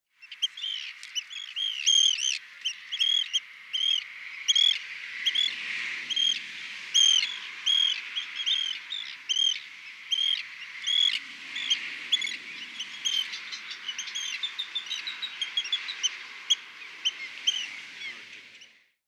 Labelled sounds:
Arctic Tern (Sterna paradisaea)
- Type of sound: call
- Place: Potter's Marsh, Anchorage, Alaska, United States
- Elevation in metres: 0
- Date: 2016-06-03 09:00